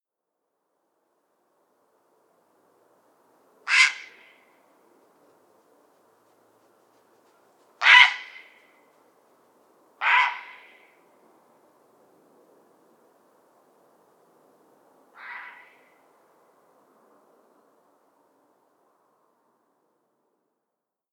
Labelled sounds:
Grey Heron (Ardea cinerea)
- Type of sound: flight call
- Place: Arnhem, Arnhem, Gelderland, Netherlands
- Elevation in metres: 10
- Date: 2018-04-27 23:57